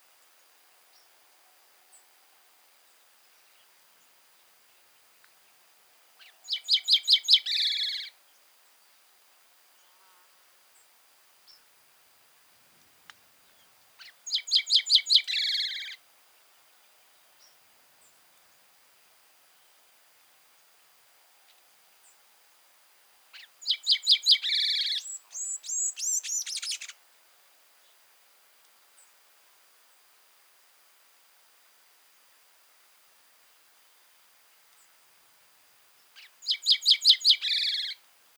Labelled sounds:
Canyon Towhee (Melozone fusca)